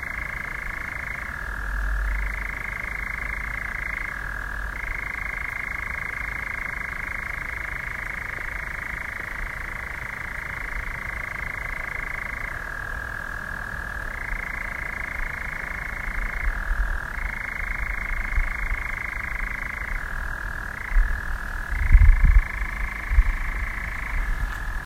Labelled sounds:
European Nightjar (Caprimulgus europaeus)
- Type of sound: song